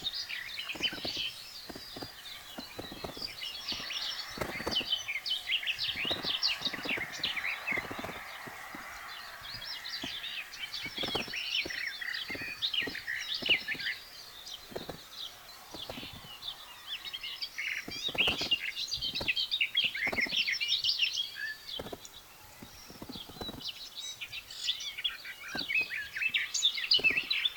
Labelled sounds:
Garden Warbler (Sylvia borin)
- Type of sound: song